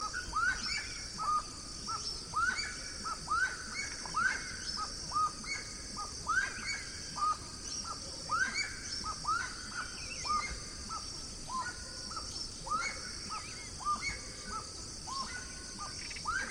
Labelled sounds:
Slaty-breasted Wood Rail (Aramides saracura)
- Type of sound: song
- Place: Reserva Ecológica de Guapiaçu, RJ, Brazil
- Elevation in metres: 30
- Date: 2010-03-11 08:23